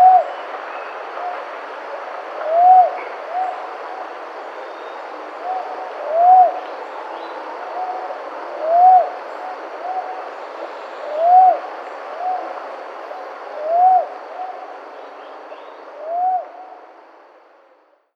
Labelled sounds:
Sultan's Cuckoo-Dove (Macropygia doreya)
- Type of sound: song